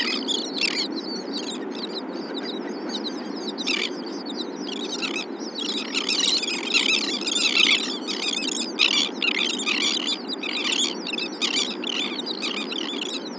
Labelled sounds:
Elegant Tern (Thalasseus elegans)